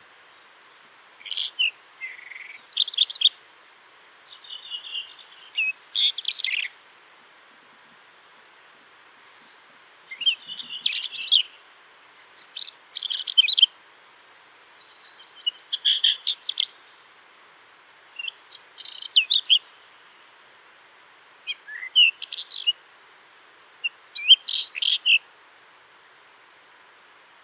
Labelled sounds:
Whinchat (Saxicola rubetra)
- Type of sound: song